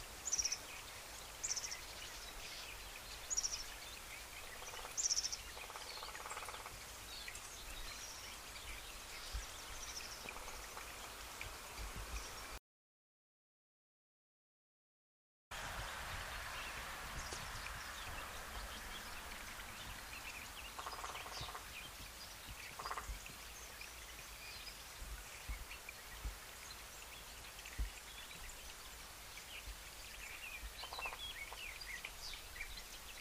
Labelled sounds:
Lesser Spotted Woodpecker (Dryobates minor)